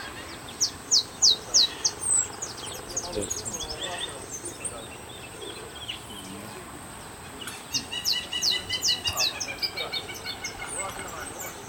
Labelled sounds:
Swamp Flycatcher (Muscicapa aquatica)
- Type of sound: masl approx call, song
- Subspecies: infulata
- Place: Kisumu Lake Victoria, Kenya
- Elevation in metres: 1100
- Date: 2023-04-14 15:30